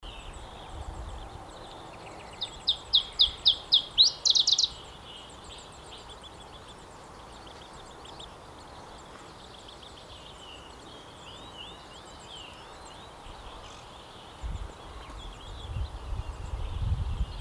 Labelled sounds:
Iberian Chiffchaff (Phylloscopus ibericus)
- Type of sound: song
- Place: Mill Of Tarty, Aberdeenshire, Scotland, United Kingdom
- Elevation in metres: 10
- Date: 2019-05-25 12:30